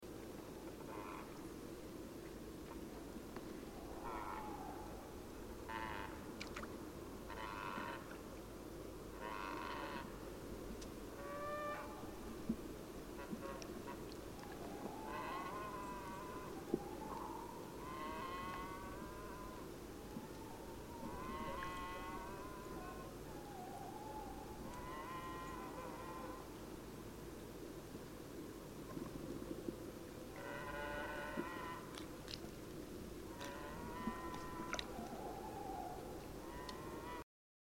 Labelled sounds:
Grey Heron (Ardea cinerea)
- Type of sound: song
- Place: Brénod, Ain, Auvergne-Rhône-Alpes, France
- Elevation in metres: 900
- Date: 2018-10-13 07:00